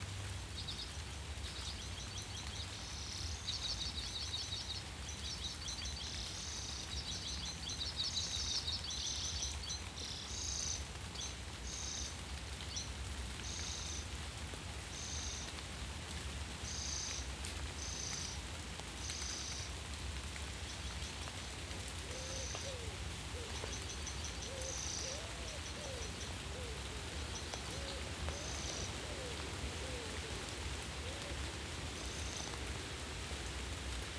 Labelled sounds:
Lesser Redpoll (Acanthis cabaret)
- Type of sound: call, flight call
- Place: Knockabbey, Louth, County Louth, Ireland
- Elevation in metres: 40
- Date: 2023-07-27 12:00